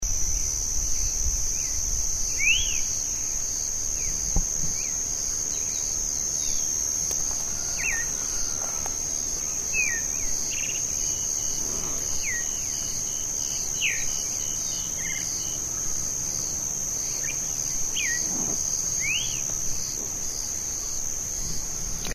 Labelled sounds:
Yellow-bellied Elaenia (Elaenia flavogaster)
- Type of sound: call
- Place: Estacion Biologica Corrientes, San Cayetano (San Cosme), Corrientes, Argentina
- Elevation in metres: 50
- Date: 2011-12-14